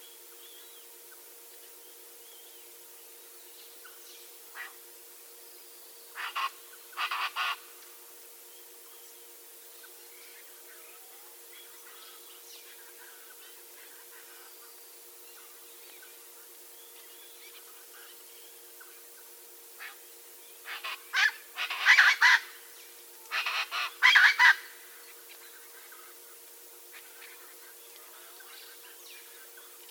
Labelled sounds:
Chaco Chachalaca (Ortalis canicollis)
- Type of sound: song